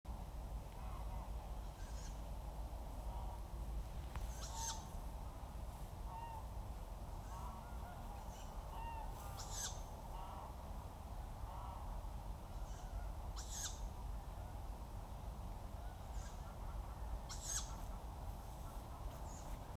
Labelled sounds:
Tawny Owl (Strix aluco)
- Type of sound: begging call
- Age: juvenile
- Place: Sigtuna, Stockholms län, Sweden
- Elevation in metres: 0
- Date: 2020-05-28 22:55